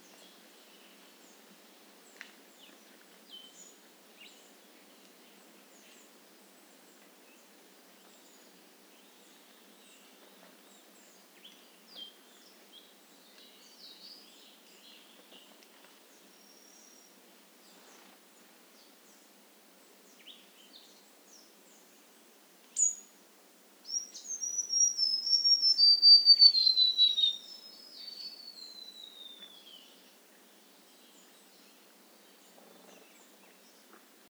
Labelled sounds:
White-rimmed Warbler (Myiothlypis leucoblephara)